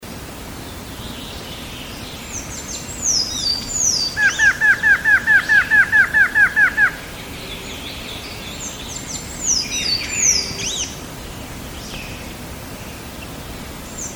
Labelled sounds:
Variable Antshrike (Thamnophilus caerulescens)
- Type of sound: song
- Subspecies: dinellii
- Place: Salta: Quebrada de la Horqueta 3, Argentina
- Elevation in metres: 1100
- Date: 2022-12-18 08:50